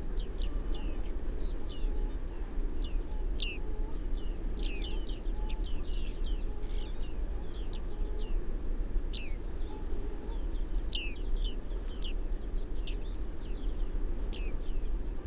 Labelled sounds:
Bearded Reedling (Panurus biarmicus)
- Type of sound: call